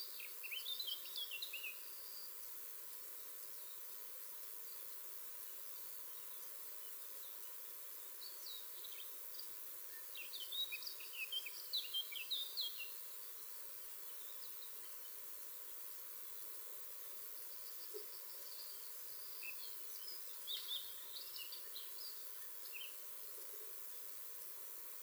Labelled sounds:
Eurasian Blackcap (Sylvia atricapilla)
- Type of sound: song